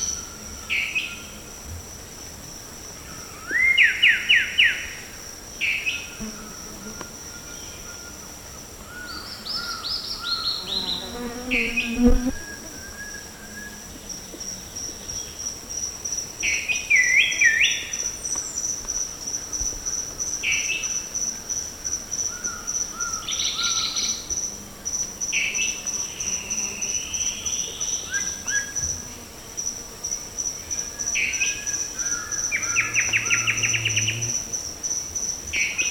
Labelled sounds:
Lawrence's Thrush (Turdus lawrencii)